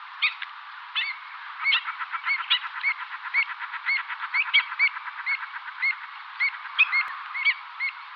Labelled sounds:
Common Shelduck (Tadorna tadorna)
- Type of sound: call
- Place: Sigean, Aude, Languedoc-Roussillon, France
- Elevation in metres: 0
- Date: 2013-06-06 16:00